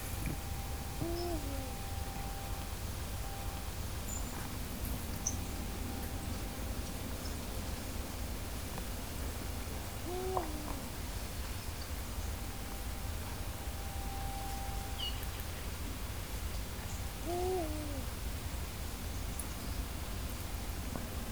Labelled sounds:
Eurasian Eagle-Owl (Bubo bubo)
- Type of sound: song
- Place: Aljarafe (near Sanlúcar la Mayor), Seville, Andalusia, Spain
- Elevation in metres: 30
- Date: 2022-11-25 18:20
- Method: in the hand